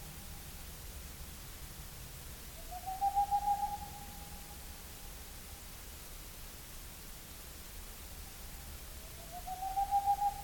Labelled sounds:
Boreal Owl (Aegolius funereus)
- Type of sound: song